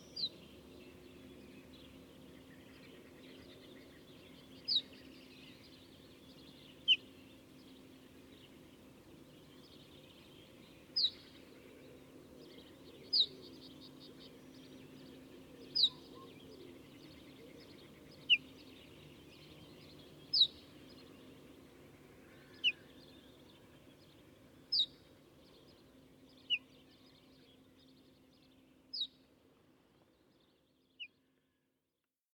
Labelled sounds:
Ortolan Bunting (Emberiza hortulana)